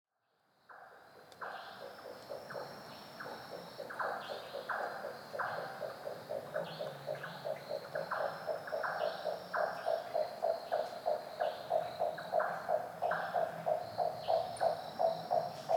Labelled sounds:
Large-tailed Nightjar (Caprimulgus macrurus)
- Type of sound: song
- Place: Bardiya National Park, Bardiya, Lumbini Province, Nepal
- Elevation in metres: 170
- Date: 2023-02-27 05:30